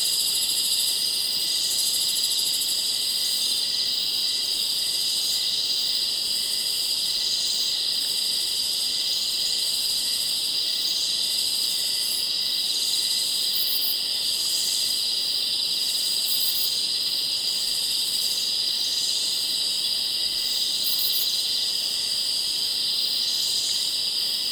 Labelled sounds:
Mottled Owl (Strix virgata)
- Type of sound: song